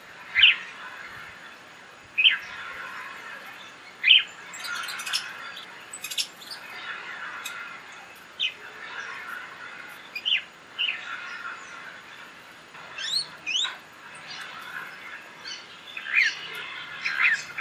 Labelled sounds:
Chalk-browed Mockingbird (Mimus saturninus)
- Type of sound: song